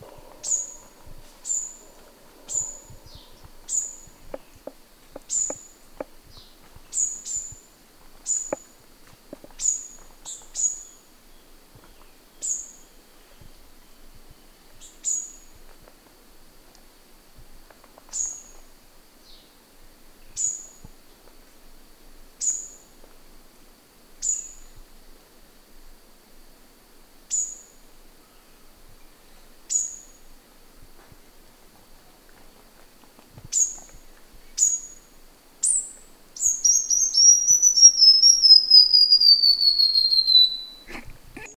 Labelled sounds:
White-rimmed Warbler (Myiothlypis leucoblephara)
- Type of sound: chamado e canto